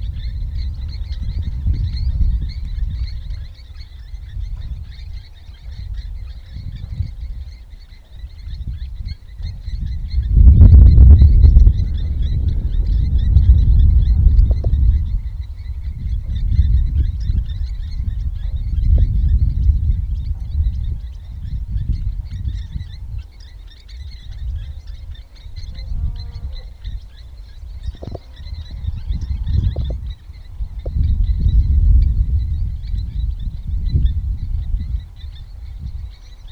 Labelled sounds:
Quailfinch (Ortygospiza atricollis)